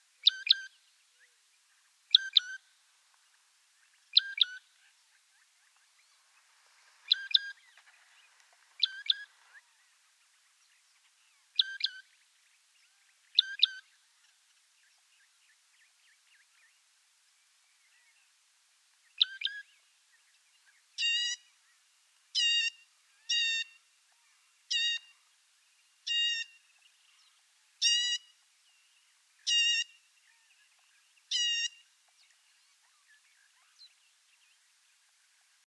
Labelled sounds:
Loggerhead Shrike (Lanius ludovicianus)
- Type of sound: song